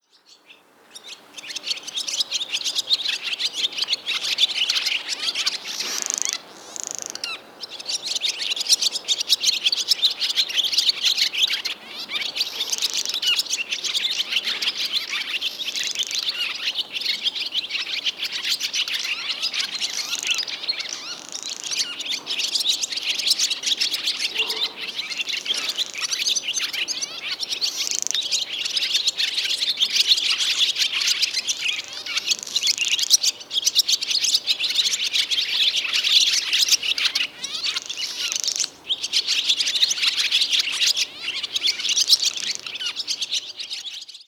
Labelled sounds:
Barn Swallow (Hirundo rustica)
- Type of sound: call, song
- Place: Gmina Krzemieniewo (near Bojanice), leszczyński, Wielkopolskie, Poland
- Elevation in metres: 100
- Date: 2021-08-10 06:15
- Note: Birds sitting on a wire. Countryside. ME 66, Tascam DR-100 MK III